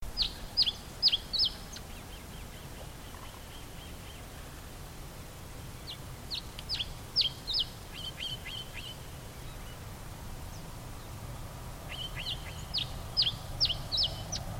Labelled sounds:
Cape Bunting (Emberiza capensis)
- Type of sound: song
- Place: Camdeboo Local Municipality (near Graaff-Reinet), Western District, Eastern Cape, South Africa
- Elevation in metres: 750
- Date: 2021-03-09 07:00